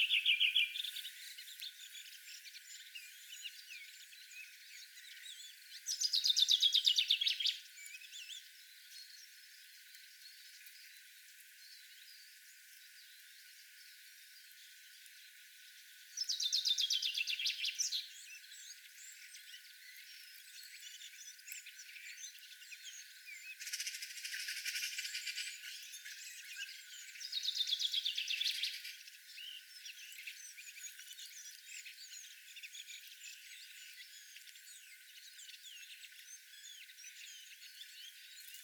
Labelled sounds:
Common Chaffinch (Fringilla coelebs)